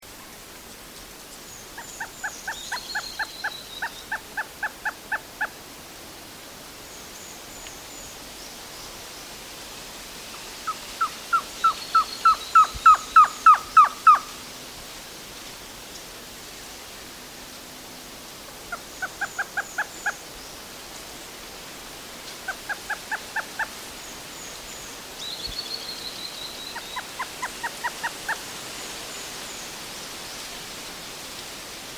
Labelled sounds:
Surucua Trogon (Trogon surrucura)
- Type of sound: song
- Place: Parque Estadual Lago Azul, Campo Mourão, Paraná., Brazil
- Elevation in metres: 630
- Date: 2011-09-02 9:34